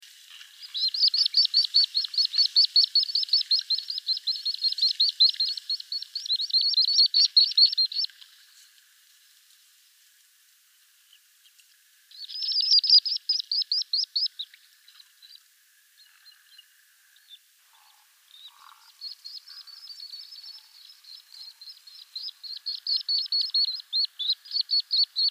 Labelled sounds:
Pied-billed Grebe (Podilymbus podiceps)
- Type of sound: alarm call, begging call
- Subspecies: podiceps
- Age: adult, juvenile
- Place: Río Hardy below Rancho Mil, Baja California, Mexico
- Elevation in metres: 1
- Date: 2021-05-20 15:03
- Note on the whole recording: excited piping of two large, striped juveniles wanting something from an adult that was carrying food, the adult then giving alarm calls when it became aware of me after 0:48